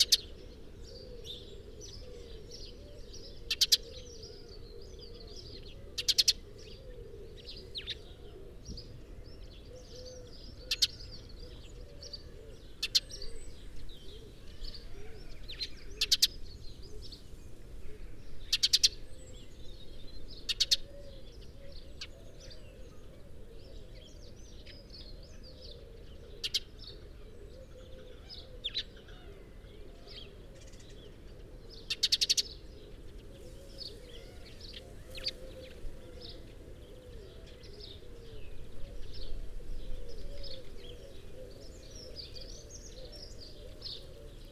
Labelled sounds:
Eurasian Tree Sparrow (Passer montanus)
- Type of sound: call